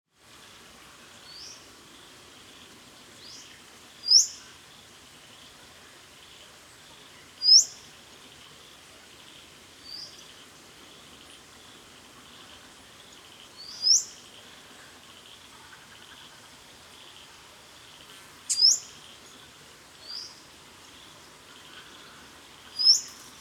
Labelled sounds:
Australian Golden Whistler (Pachycephala pectoralis)
- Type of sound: call
- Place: Bulli Tops, New South Wales, Australia
- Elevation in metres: 380
- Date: 2019-08-05 08:00
- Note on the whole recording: Typical single-note upslurred whistles